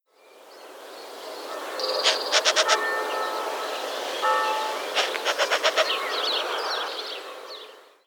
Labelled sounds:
Common Cuckoo (Cuculus canorus)
- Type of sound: flight call, raucous flight call
- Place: Monte Solane, Valpolicella, Verona, Veneto, Italy
- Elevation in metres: 550
- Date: 2013-04-14 06:30